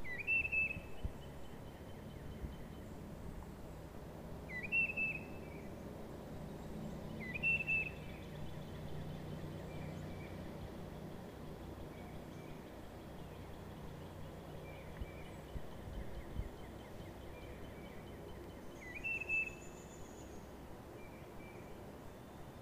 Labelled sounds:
Tufted Titmouse (Baeolophus bicolor)